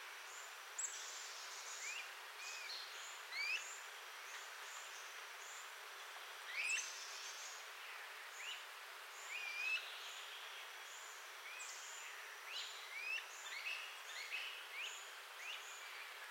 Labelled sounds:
Great Crested Flycatcher (Myiarchus crinitus)
- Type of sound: call